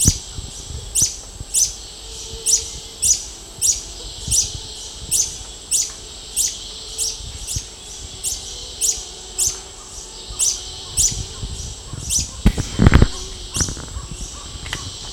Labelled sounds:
Long-billed Hermit (Phaethornis longirostris)
- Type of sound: song